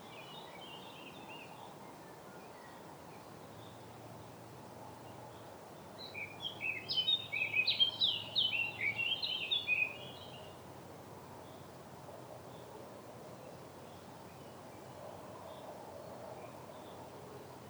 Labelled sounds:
Eurasian Blackcap (Sylvia atricapilla)
- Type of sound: song